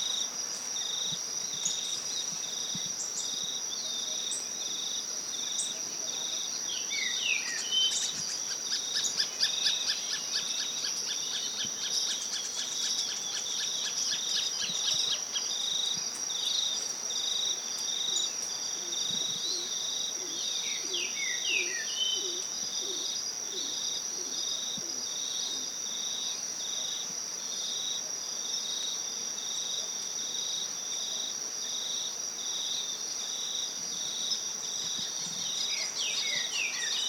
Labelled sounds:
Rufous-fronted Thornbird (Phacellodomus rufifrons)